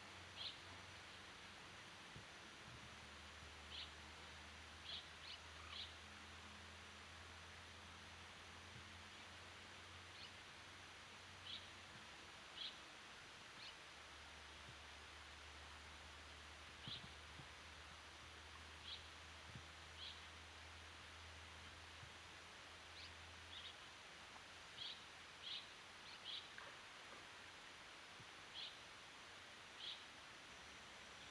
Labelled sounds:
Red-rumped Swallow (Cecropis daurica)
- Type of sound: flight call